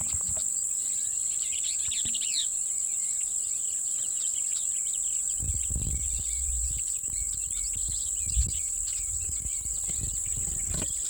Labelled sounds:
Bell's Vireo (Vireo bellii)
- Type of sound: song
- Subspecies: bellii
- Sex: male
- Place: 4 (near Mansfield), Red River Parish, Louisiana, United States
- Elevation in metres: 40
- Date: 2015-06-28 09:42
- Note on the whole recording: Fol xc 268661 Breeding. Noisy. Better from 0:29 before end narrative